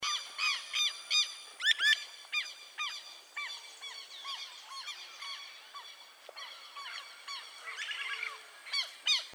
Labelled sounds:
Pied Plover (Hoploxypterus cayanus)
- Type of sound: call
- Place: Brazil 10 km S Pocone on Transpantaneira, Mato Grosso, Brazil
- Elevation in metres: 115
- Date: 2011-02-24 06:15